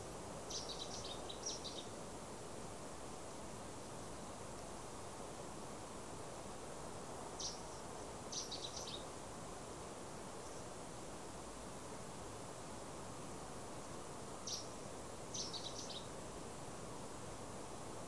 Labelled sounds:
Cetti's Warbler (Cettia cetti)
- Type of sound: song